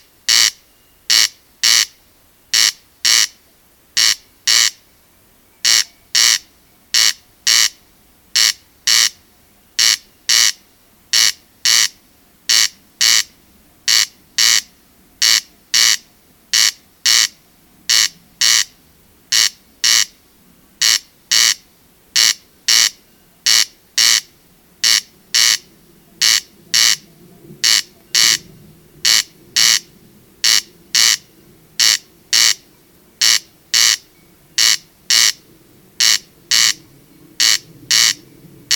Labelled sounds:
Corn Crake (Crex crex)
- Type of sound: song